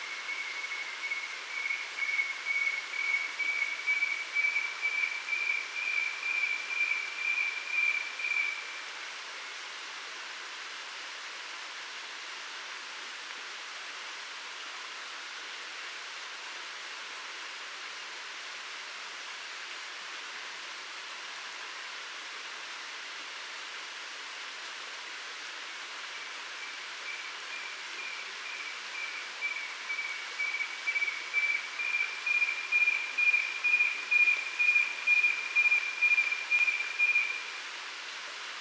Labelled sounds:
Eared Quetzal (Euptilotis neoxenus)
- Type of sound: song